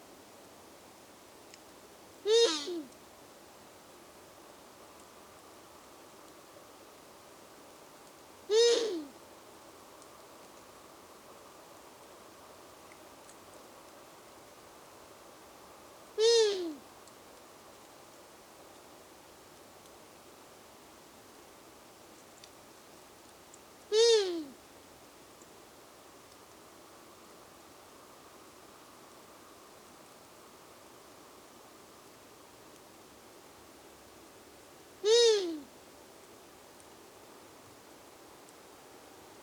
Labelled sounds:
Long-eared Owl (Asio otus)
- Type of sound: call
- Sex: female
- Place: Chassey, Côte-d'Or, Bourgogne-Franche-Comté, France
- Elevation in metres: 340
- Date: 2023-04-10 00:09
- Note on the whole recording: Long enough recording to appreciate the time between each call